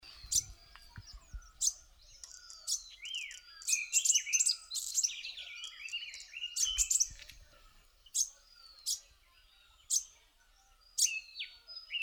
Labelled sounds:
Green-tailed Sunbird (Aethopyga nipalensis)
- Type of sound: call, song
- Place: Location Pemayangtse Monastery area, West Sikkim, Sikkim, India
- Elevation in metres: 2100
- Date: 2019-04-21 10:25